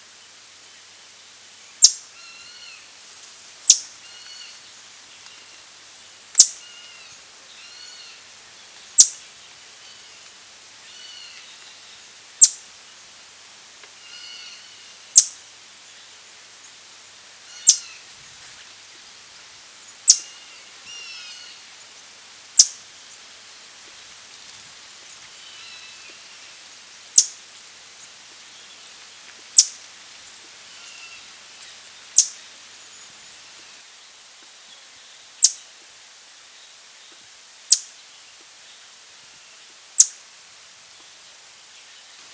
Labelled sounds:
Pygmy Cupwing (Pnoepyga pusilla)
- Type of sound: call
- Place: Godavari Forest (near Godawari), Lalitpur, Bagmati Province, Nepal
- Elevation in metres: 1700
- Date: 1987-01-19 12:00
- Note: One in dense undergrowth of forested ravine at foot of mountain, at 1650m